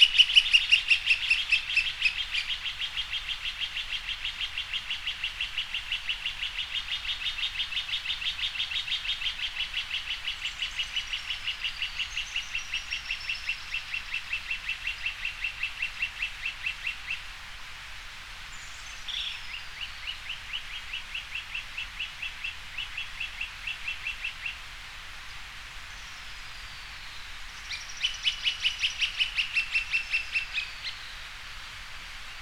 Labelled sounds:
Planalto Woodcreeper (Dendrocolaptes platyrostris)